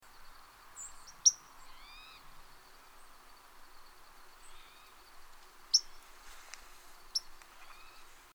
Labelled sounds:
White-crowned Sparrow (Zonotrichia leucophrys)
- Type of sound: call
- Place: Pedder Bay, Metchosin, Vancouver Island, BC, Canada
- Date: 2012-09-22 06:38